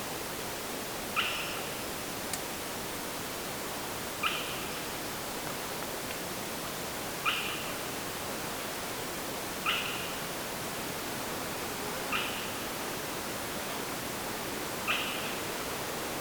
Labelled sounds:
African Goshawk (Accipiter tachiro)
- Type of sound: call